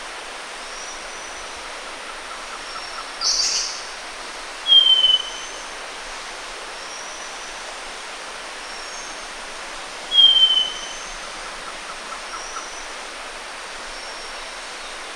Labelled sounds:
Eyebrowed Wren-Babbler (Napothera epilepidota)
- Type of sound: song